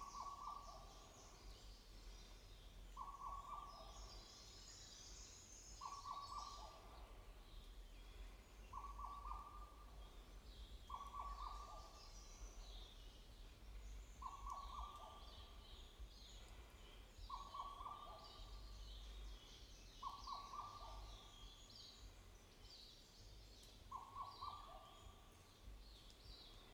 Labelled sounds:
Madagascar Cuckoo (Cuculus rochii)
- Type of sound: call